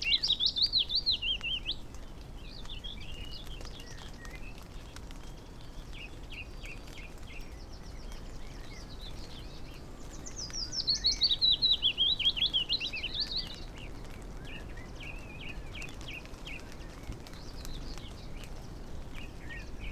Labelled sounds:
Willow Warbler (Phylloscopus trochilus)
- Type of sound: song